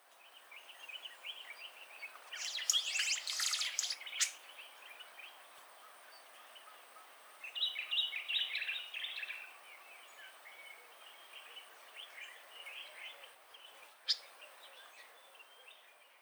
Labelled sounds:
Black-necked Weaver (Ploceus nigricollis)
- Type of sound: call, song
- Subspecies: brachypterus
- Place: Kafountine, Bignona, Casamance, Senegal
- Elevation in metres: 5
- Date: 2019-05-18 07:00